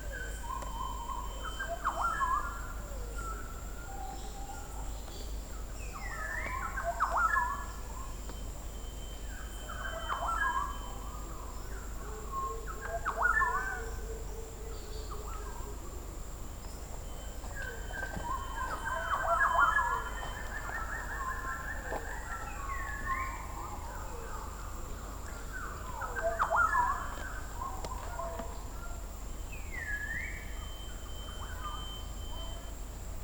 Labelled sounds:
Brown Oriole (Oriolus szalayi)
- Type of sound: call
- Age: adult
- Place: Km 17, Kiunga-Tabubil Road, North Fly District, Western Province, Papua New Guinea
- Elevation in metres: 60
- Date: 2023-08-04 08:00
- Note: Calling well in the forest